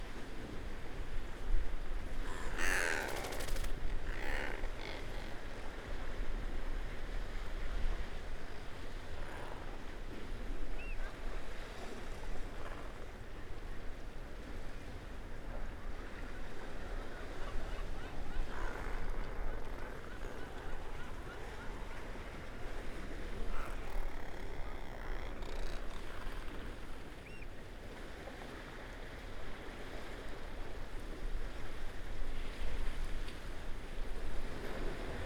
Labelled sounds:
Razorbill (Alca torda)
- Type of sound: call
- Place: Marloes and St. Brides, Pembrokeshire, Wales, United Kingdom
- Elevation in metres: 10
- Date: 2016-05-16 17:50